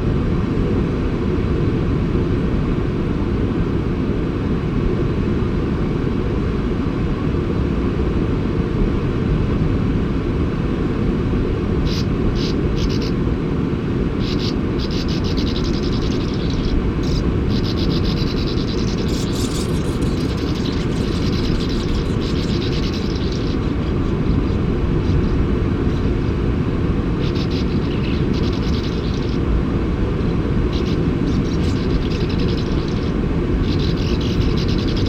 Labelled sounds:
Sand Martin (Riparia riparia)